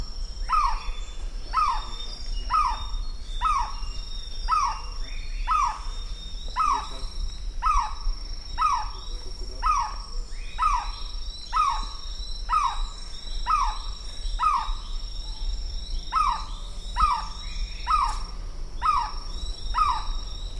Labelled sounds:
Glittering Kingfisher (Caridonax fulgidus)
- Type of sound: song
- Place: Kisol, Flores, Indonesia
- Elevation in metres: 160
- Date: 2015-08-02 07:30